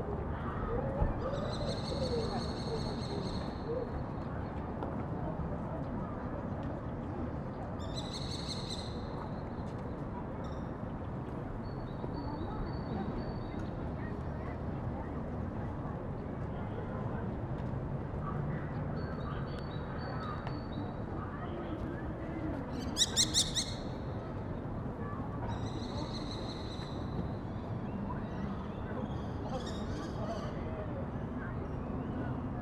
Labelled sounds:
Common Kestrel (Falco tinnunculus)
- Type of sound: call, duet, flight call
- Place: L'vivs'ka city council (near L'viv), Lviv Oblast, Ukraine
- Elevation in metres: 320
- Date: 2021-05-01 19:30